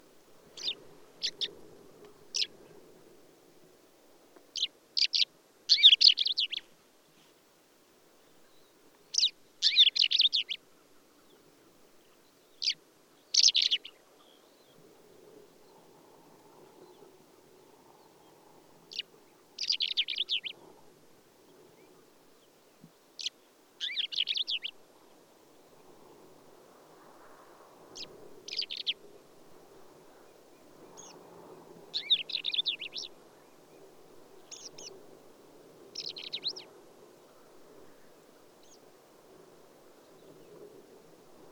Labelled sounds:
Pied Wheatear (Oenanthe pleschanka)
- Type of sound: call
- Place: Tadzhyzaray, Kazakhstan
- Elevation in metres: 815
- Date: 2011-04-20 08:42